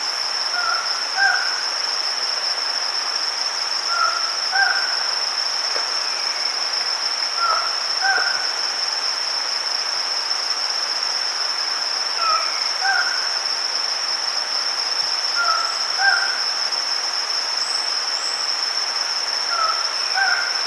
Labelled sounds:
Lined Forest Falcon (Micrastur gilvicollis)
- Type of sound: call
- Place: Wildsumaco, 5km NW Guagua Sumaco, Napo, Ecuador
- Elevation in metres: 1400
- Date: 2012-04-02 17:04